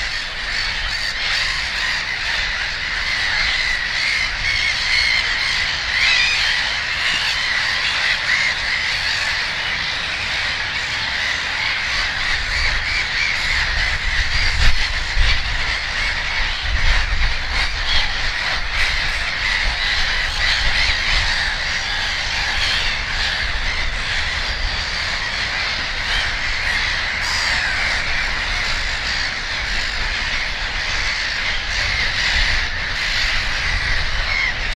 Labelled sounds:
Black-headed Gull (Chroicocephalus ridibundus)
- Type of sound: call